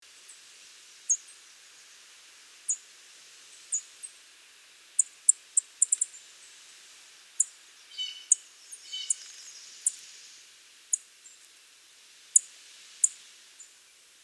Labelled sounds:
Chipping Sparrow (Spizella passerina)
- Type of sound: call
- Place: Big Bay State Park, Ashland, Wisconsin, United States
- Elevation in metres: 190
- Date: 2013-06-23 07:06